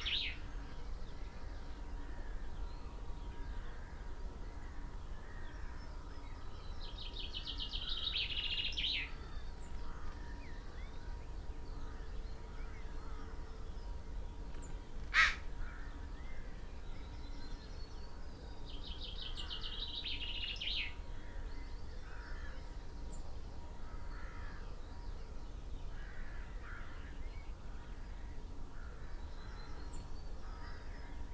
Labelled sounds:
Carrion Crow (Corvus corone)